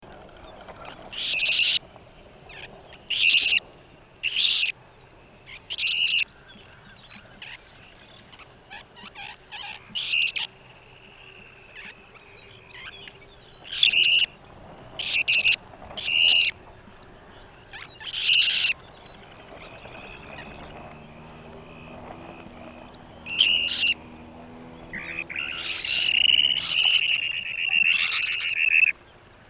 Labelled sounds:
Dunlin (Calidris alpina)
- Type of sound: call
- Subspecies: arcticola
- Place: Ikroavik Lake, Barrow, North Slope Borough, Alaska, United States
- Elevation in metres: 10
- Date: 2013-06-14 01:30
- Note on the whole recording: distraction call from a bird running through the tundra grass rather like a mouse as I neared its nest. Habitat was semi-wet tundra with patches of drier grasses